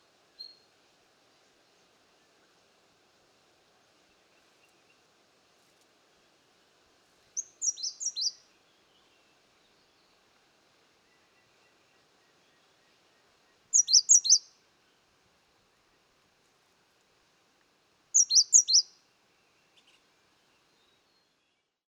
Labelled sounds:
Grey-hooded Warbler (Phylloscopus xanthoschistos)
- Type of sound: call